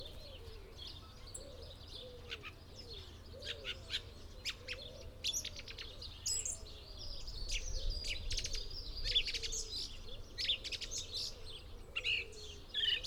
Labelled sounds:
Song Thrush (Turdus philomelos)
- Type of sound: song
- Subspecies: clarkei
- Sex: male
- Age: adult
- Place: Ryedale District, (near Helperthorpe), North Yorkshire, England, United Kingdom
- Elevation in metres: 80
- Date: 2010-02-23 08:04
- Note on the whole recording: Song thrush song ... DPA 4060s to Zoom H5 ... not filtered ... background noise ... lav mics clipped to twigs ... taken from extended recording